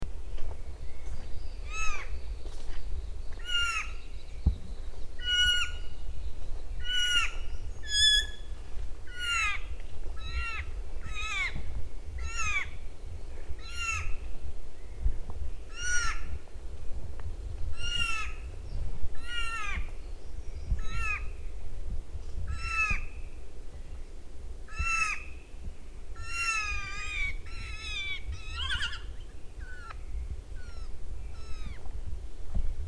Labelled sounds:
Plush-crested Jay (Cyanocorax chrysops)
- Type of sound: song
- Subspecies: chrysops
- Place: Forestal Belga (Cruce Caballero), San Pedro, Misiones, Argentina
- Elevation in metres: 420
- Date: 2019-10-21 10:00
- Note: BLL537-35 "AVES ARGENTINAS/AOP Inventario Fauna"